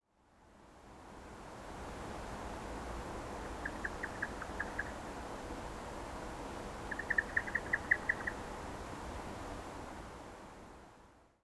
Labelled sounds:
Grey Nightjar (Caprimulgus jotaka)
- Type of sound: call, flight call, nocturnal flight call
- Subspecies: jotaka
- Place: Tianlin Community, Shanghai, China
- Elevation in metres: 10
- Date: 2023-05-23 02:29